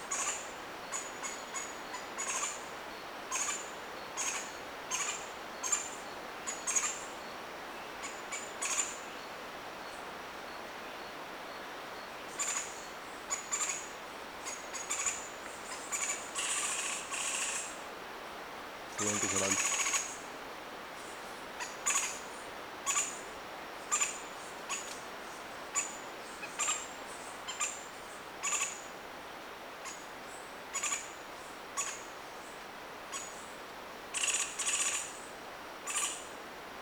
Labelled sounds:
Crimson-crested Woodpecker (Campephilus melanoleucos)